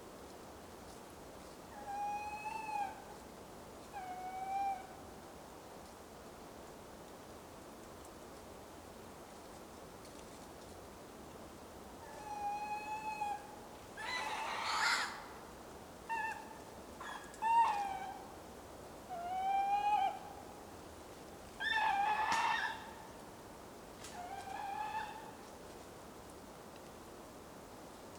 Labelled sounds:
Tawny Owl (Strix aluco)